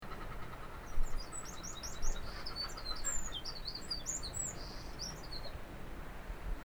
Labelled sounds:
Eurasian Wren (Troglodytes troglodytes)
- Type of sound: song
- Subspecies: fridariensis
- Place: Fair Isle, Shetland Islands, Scotland, United Kingdom
- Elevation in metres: 10
- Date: 2022-05-14 12:00
- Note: Song from bird on cliffs by harbour